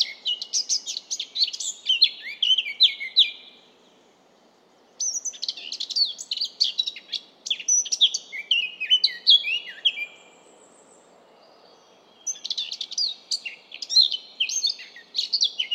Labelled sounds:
Eurasian Blackcap (Sylvia atricapilla)
- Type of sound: song